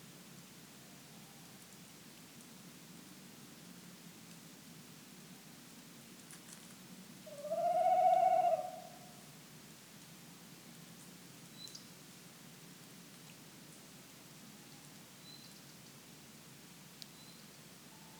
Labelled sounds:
Tawny Owl (Strix aluco)
- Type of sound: song